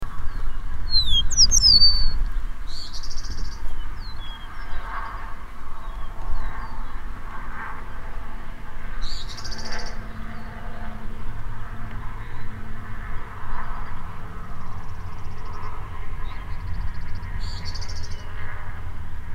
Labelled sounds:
Eastern Meadowlark (Sturnella magna)
- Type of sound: call, song
- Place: Tallgrass Prairie Natl Preserve, S fenceline near Visitor Center, Chase County, KS, United States
- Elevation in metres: 380
- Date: 2017-05-11 17:16
- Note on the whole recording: Natural song and typical chatter calls from bird perched on barbed wire fenceline on overcast afternoon